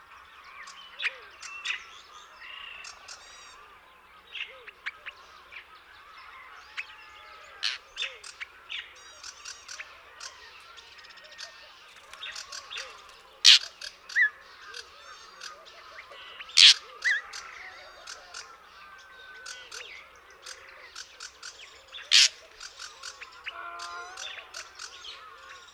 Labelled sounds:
Glossy-backed Drongo (Dicrurus divaricatus)
- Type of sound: call